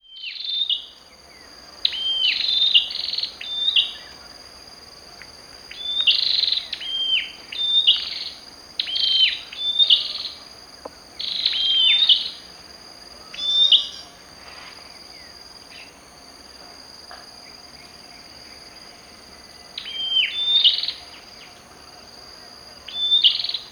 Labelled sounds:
Ashy Tailorbird (Orthotomus ruficeps)
- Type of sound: duet, song
- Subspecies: cineraceus
- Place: Kuala Selangor, Selangor., Malaysia
- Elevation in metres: 10
- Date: 2017-01-15 08:24